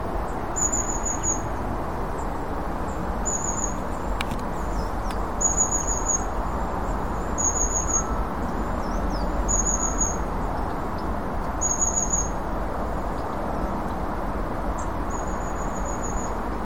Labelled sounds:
Long-tailed Tit (Aegithalos caudatus)
- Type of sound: call
- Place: Home, Highland Council, Scotland, United Kingdom
- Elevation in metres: 70
- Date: 2021-11-09 11:00